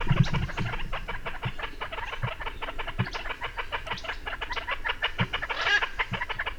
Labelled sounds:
West Mexican Chachalaca (Ortalis poliocephala)
- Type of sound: call
- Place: San José del Chilar, San Pedro Jaltepetongo, Oaxaca, Mexico
- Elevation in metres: 750
- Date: 2021-10-02 07:30